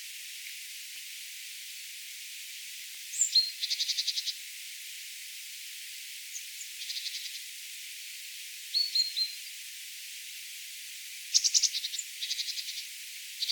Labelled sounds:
Great Tit (Parus major)
- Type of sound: alarm call